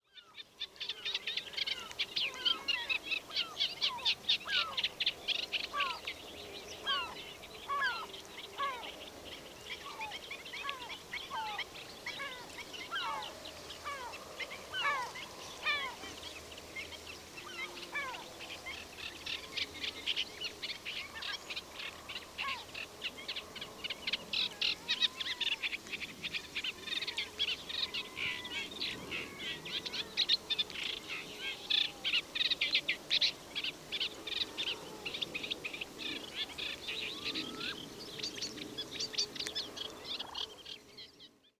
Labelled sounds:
Eurasian Reed Warbler (Acrocephalus scirpaceus)
- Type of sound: song
- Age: adult
- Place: Arrondissement de Jonzac (near Saint-Thomas-de-Conac), Charente-Maritime, Nouvelle-Aquitaine, France
- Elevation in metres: 0
- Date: 2023-04-29 14:18
- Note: Vélodyssée travel. And Gulls, but which species ?